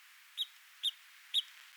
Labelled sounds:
Parrot Crossbill (Loxia pytyopsittacus)
- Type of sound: call
- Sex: male
- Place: Vallei van de Zijpbeek, Rekem, Belgium
- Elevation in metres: 50
- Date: 2014-02-23 14:09
- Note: circa 30s before XC235188 same male kept on calling meanwhile (cut into these fragments due to disturbing wind noise)